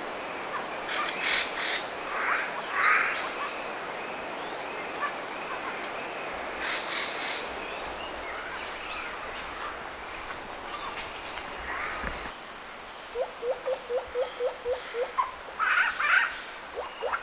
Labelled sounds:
Black Laughingthrush (Melanocichla lugubris)